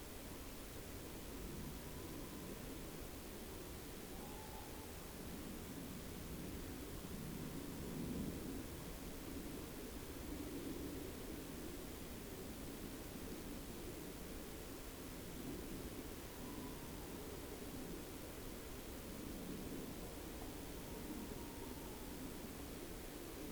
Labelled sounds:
Tawny Owl (Strix aluco)
- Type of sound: song